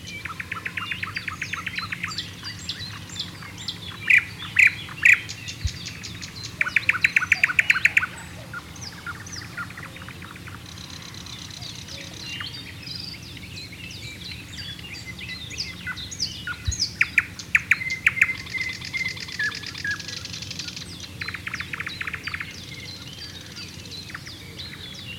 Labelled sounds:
Thrush Nightingale (Luscinia luscinia)
- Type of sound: song